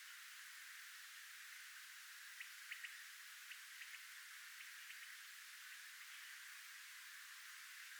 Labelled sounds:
Common Quail (Coturnix coturnix)
- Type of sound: nocturnal flight call, song
- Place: Tombeek Kerkstraat (near Overijse), Vlaams-Brabant, Vlaanderen, Belgium
- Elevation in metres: 50
- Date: 2021-05-11 03:00